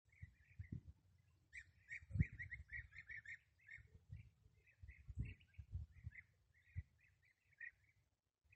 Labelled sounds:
European Bee-eater (Merops apiaster)
- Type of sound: flight call
- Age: adult, juvenile
- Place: Campo de Gibraltar (near Tarifa), Cádiz, Andalucía, Spain
- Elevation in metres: 260
- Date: 2020-07-22 20:00